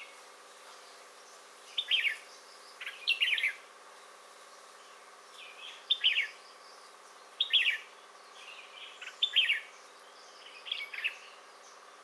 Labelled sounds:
Red-whiskered Bulbul (Pycnonotus jocosus)
- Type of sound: song